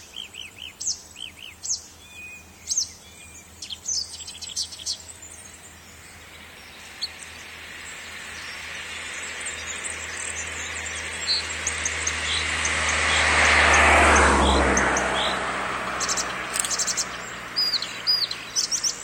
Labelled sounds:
Blyth's Reed Warbler (Acrocephalus dumetorum)
- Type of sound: song